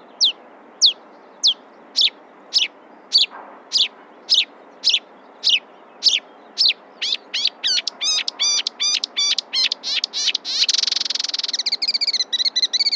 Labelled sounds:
Marsh Warbler (Acrocephalus palustris)
- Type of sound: song